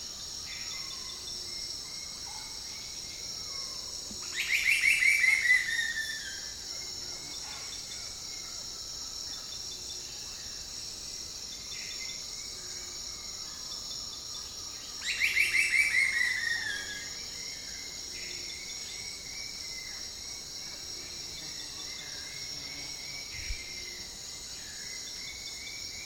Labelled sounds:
Amazonian Barred Woodcreeper (Dendrocolaptes certhia)